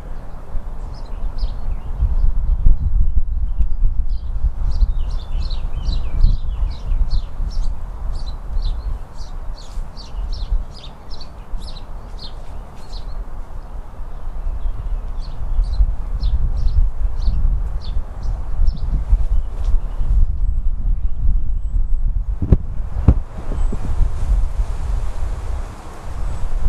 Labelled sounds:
House Sparrow (Passer domesticus)
- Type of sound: song